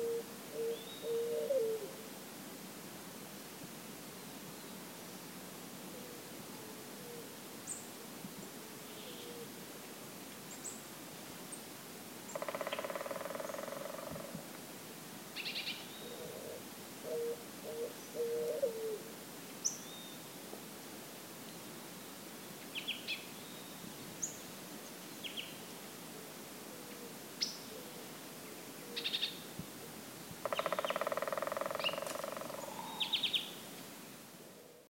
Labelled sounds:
Guayaquil Woodpecker (Campephilus gayaquilensis)
- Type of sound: drumming